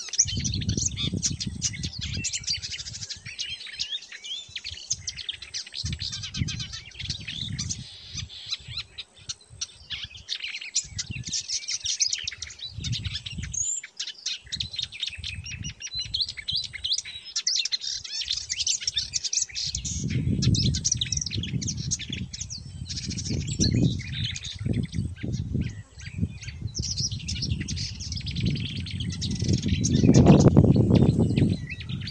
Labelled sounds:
Marsh Warbler (Acrocephalus palustris)